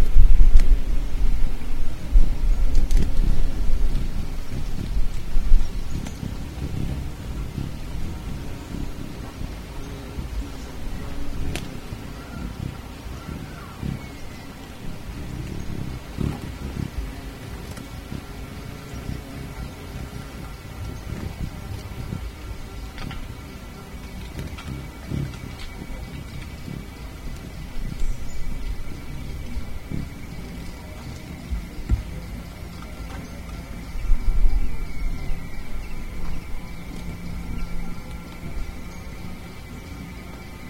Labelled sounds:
Steely-vented Hummingbird (Saucerottia saucerottei)
- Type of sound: song